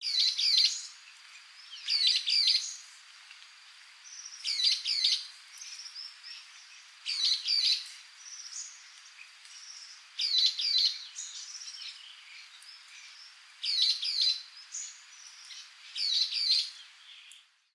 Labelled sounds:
Sultan Tit (Melanochlora sultanea)
- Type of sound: call
- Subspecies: flavocristata
- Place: Jianfengling, Hainan, China
- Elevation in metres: 1000
- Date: 2018-12-18 09:00